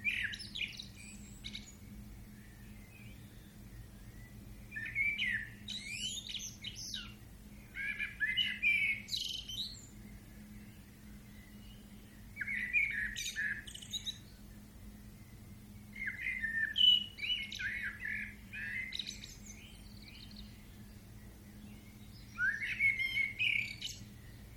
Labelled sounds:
Common Blackbird (Turdus merula)
- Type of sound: song